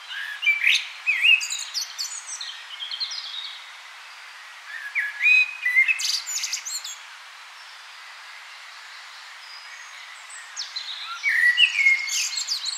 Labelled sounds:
Common Blackbird (Turdus merula)
- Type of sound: song